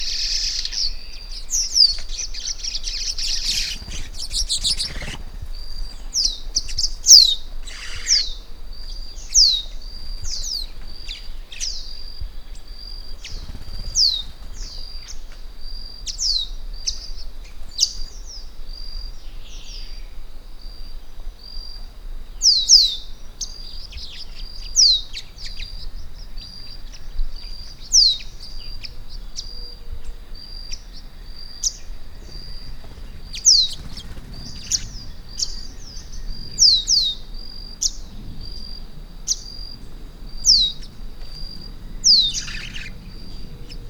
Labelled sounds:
Blue-and-white Swallow (Pygochelidon cyanoleuca)
- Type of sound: song
- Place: Macarani, Bahia, Brazil
- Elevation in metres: 320
- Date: 2016-09-27 10:30